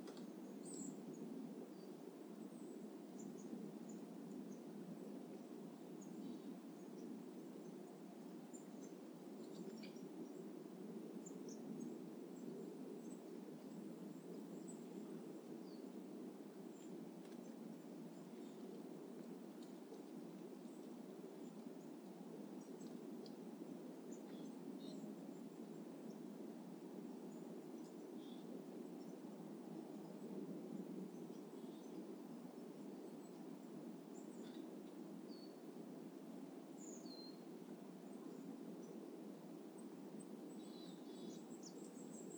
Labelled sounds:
Marsh Tit (Poecile palustris)